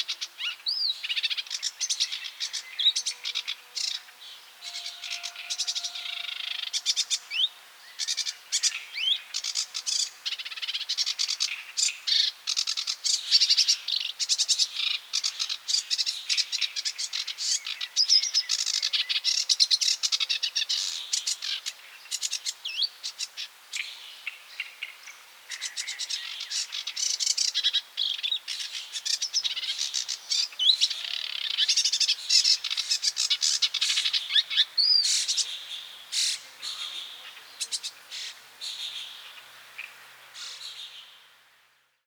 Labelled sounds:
Sedge Warbler (Acrocephalus schoenobaenus)
- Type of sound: song